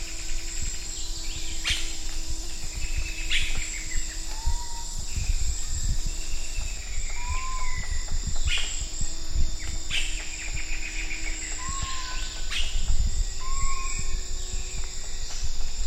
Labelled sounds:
Todd's Antwren (Herpsilochmus stictocephalus)
- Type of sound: song
- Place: Serra do Navio, AP, Brazil
- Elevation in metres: 170
- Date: 2014-03-01 09:00
- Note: in terra firme with a canopy mixed flock